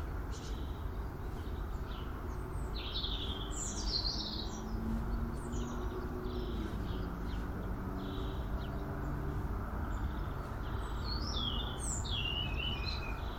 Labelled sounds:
European Robin (Erithacus rubecula)